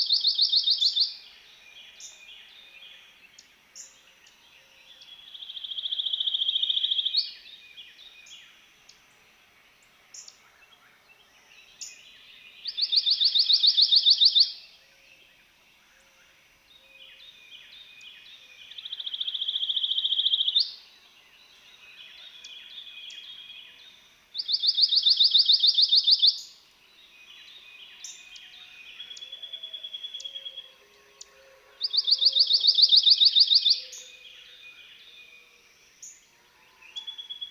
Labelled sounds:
Pine Warbler (Setophaga pinus)